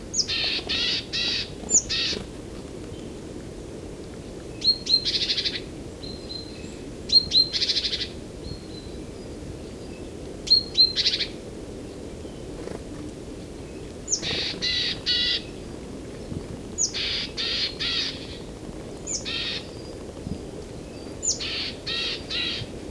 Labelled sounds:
Willow Tit (Poecile montanus)
- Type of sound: call
- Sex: male
- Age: adult
- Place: Arrondissement de Gap (near Espinasses), Hautes-Alpes, Provence-Alpes-Côte d'Azur, France
- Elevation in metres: 1600
- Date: 2023-03-15 14:00